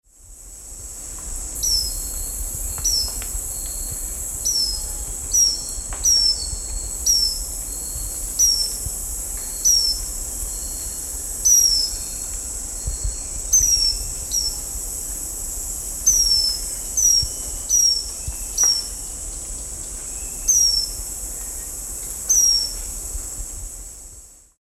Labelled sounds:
White-whiskered Puffbird (Malacoptila panamensis)
- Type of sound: call
- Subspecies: poliopis
- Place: Esmeraldas: Playa de Oro, village and vicinity, Río Santiago, Ecuador